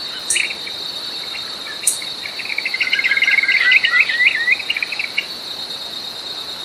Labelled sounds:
Planalto Tyrannulet (Phyllomyias fasciatus)
- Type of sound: song
- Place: Goiânia, Goiás, Fazenda Lageado, Brazil
- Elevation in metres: 900
- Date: 2021-06-03 10:40